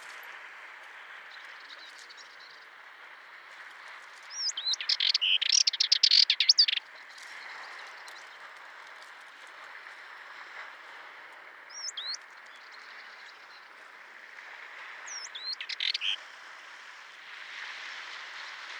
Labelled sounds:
Sardinian Warbler (Curruca melanocephala)
- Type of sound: song